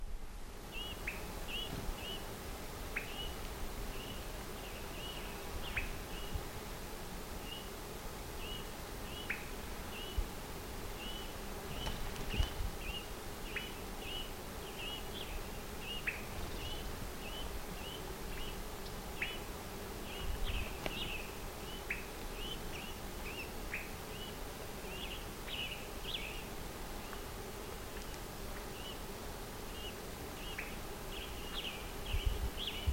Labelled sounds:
Western Tanager (Piranga ludoviciana)
- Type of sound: call, song
- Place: Bowman Lake GNP, Flathead County, Montana, United States
- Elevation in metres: 1200
- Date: 2016-06-17 14:56